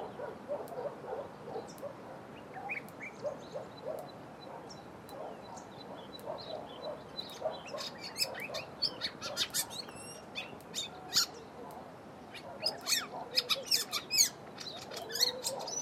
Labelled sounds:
Icterine Warbler (Hippolais icterina)
- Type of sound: song